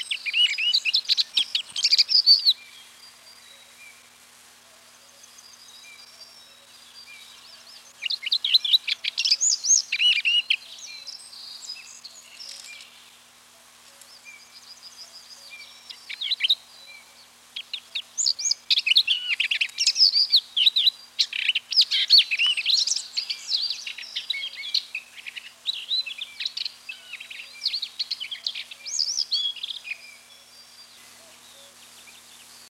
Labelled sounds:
Lesser Whitethroat (Curruca curruca)
- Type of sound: song